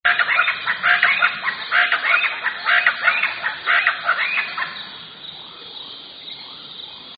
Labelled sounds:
East Brazilian Chachalaca (Ortalis araucuan)
- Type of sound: canto
- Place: Mata do Pau Ferro, Areia-PB, Paraíba, Brazil
- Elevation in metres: 630
- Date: 2014-06-03 17:30